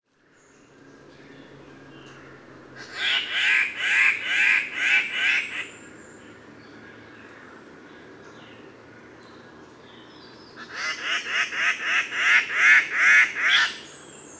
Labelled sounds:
Bornean Treepie (Dendrocitta cinerascens)
- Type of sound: call
- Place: Mount Kinabalu, Sabah, Borneo, Malaysia
- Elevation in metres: 3600
- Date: 2014-01-04 09:11